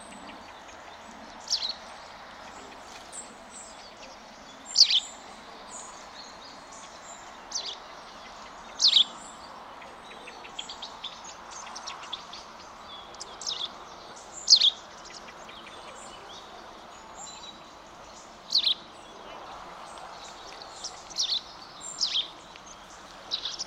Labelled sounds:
White Wagtail (Motacilla alba)
- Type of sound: call